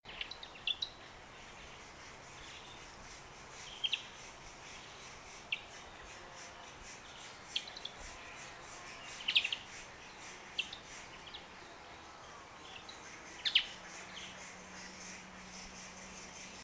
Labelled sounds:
Grey Silky-flycatcher (Ptiliogonys cinereus)
- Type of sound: call
- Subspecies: cinereus
- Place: El Astillero, Reserva Comunal, San Bartolomé Milpas Altas, Sacatepequez, Guatemala
- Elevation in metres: 2300
- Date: 2013-04-19 07:30